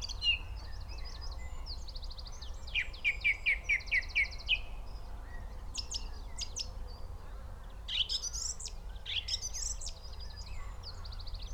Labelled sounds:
Song Thrush (Turdus philomelos)
- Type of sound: song